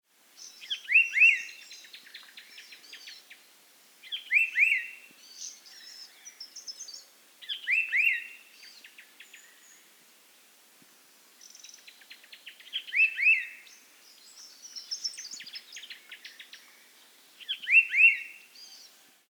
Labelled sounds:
Red-tailed Vanga (Calicalicus madagascariensis)
- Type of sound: call
- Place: Andasibe, Perinet, Toamasina, Madagascar
- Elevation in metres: 950
- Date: 2019-08-27